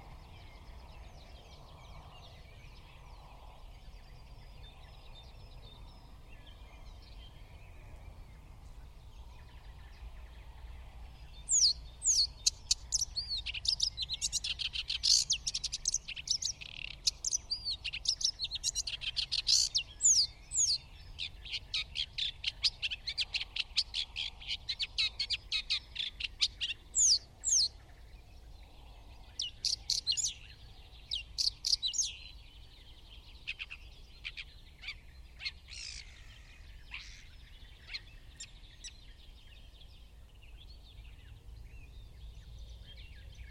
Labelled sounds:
Red-backed Shrike (Lanius collurio)